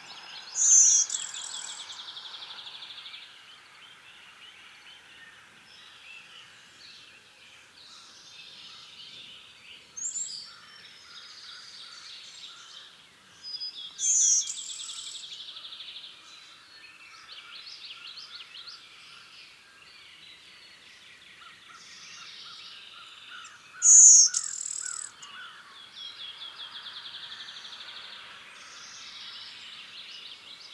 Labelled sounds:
Blue-winged Warbler (Vermivora cyanoptera)
- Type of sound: song